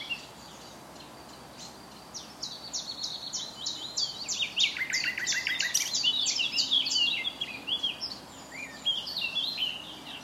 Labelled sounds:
Common Nightingale (Luscinia megarhynchos)
- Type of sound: song